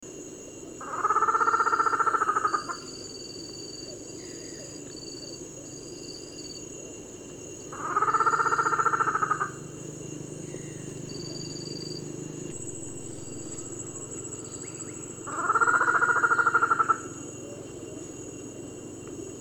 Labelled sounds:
Germain's Peacock-Pheasant (Polyplectron germaini)
- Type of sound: song
- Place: Cat Tien National Park, Cochinchina, Vietnam
- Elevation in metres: 70
- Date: 2012-12-31 17:48